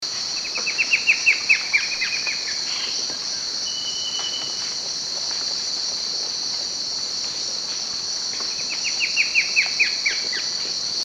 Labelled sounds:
Ancient Antwren (Herpsilochmus gentryi)
- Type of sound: song
- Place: Allpahuayo-Mishana Reserve, Loreto, Peru
- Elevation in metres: 100
- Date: 2004-08-18